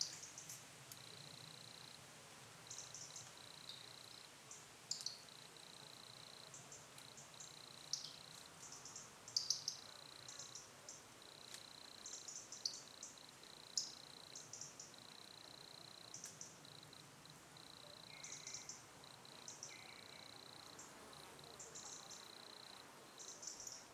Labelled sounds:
European Robin (Erithacus rubecula)
- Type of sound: call